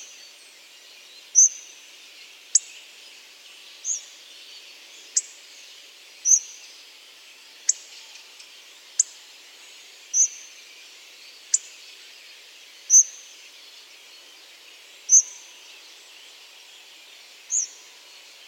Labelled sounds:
Hawfinch (Coccothraustes coccothraustes)
- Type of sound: call